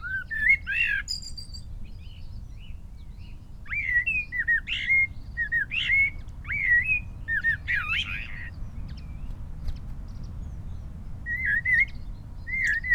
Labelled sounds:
Common Blackbird (Turdus merula)
- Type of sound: song